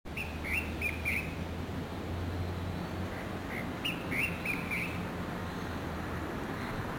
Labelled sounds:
Flavescent Bulbul (Pycnonotus flavescens)
- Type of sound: song
- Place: Chong Yen camp Site, Mae Wong NP, Thailand
- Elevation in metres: 1300
- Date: 2019-07-27 14:55
- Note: Recording extracted from video. No modification